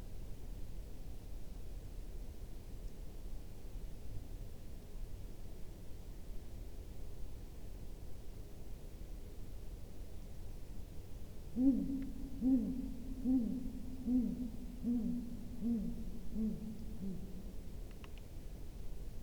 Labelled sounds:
Great Grey Owl (Strix nebulosa)
- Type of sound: song